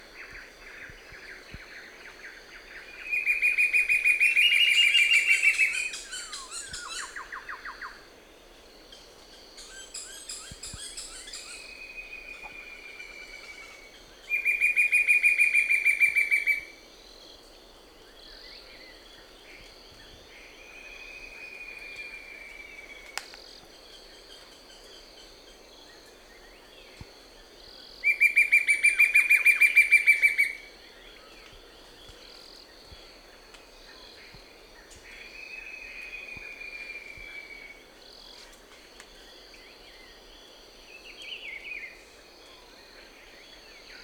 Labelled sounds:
East Amazonian Fire-eye (Pyriglena leuconota)
- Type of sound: song
- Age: adult
- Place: Canaã dos Carajás, State of Pará, Brazil
- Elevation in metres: 650
- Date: 2019-09-23 06:27